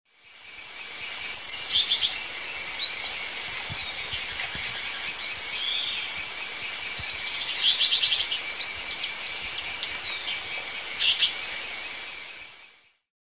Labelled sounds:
White-lored Tyrannulet (Ornithion inerme)
- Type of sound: call, song
- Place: Amazonas: 14 km NNE of Bagua, Peru
- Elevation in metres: 1200
- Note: Moore et al. 2013: Bird Sounds of Ecuador DVD. 2 or more excited birds